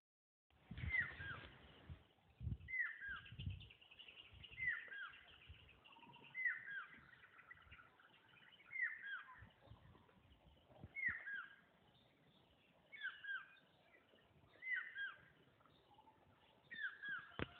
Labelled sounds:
Stork-billed Kingfisher (Pelargopsis capensis)
- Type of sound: song
- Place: Nellithurai and Sundapatti R.F., Coimbatore, Tamil Nadu, India
- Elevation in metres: 420
- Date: 2017-05-18 07:00
- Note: A bird calling from a tree right above the Barlikkadu boating point